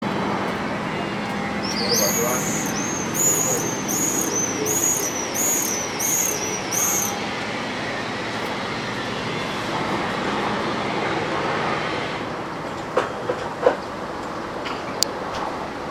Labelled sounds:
Common Swift (Apus apus)
- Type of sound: call
- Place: Башмачникова (near Cheboksary), gorod Cheboksary, Chuvashia, Russian Federation
- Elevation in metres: 160
- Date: 2015-06-14 09:00